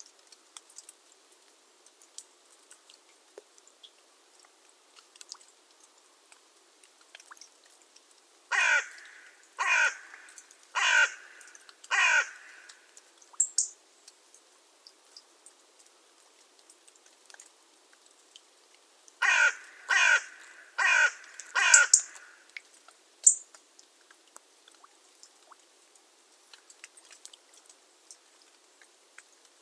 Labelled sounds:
Hooded Crow (Corvus cornix)
- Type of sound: call